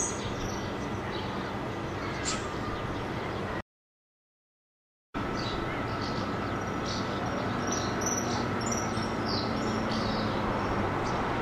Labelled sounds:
Little Swift (Apus affinis)
- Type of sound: flight call